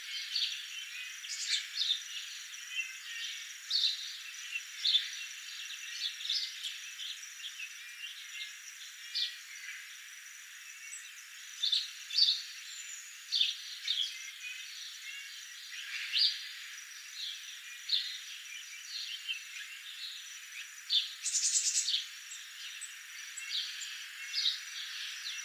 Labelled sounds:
House Sparrow (Passer domesticus)